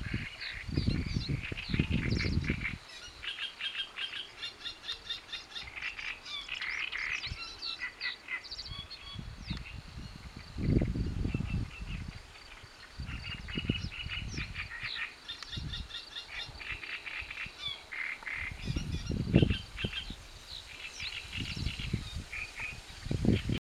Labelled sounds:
Great Reed Warbler (Acrocephalus arundinaceus)
- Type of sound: song